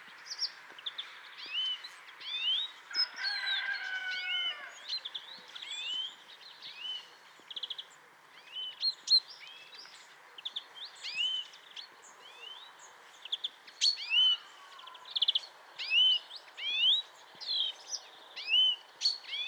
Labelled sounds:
European Greenfinch (Chloris chloris)